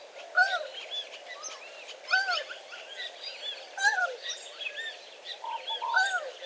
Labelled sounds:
Sinaloa Crow (Corvus sinaloae)
- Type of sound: call
- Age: adult
- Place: El Fuerte, Sinaloa, Mexico
- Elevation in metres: 70
- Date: 2020-03-21 08:00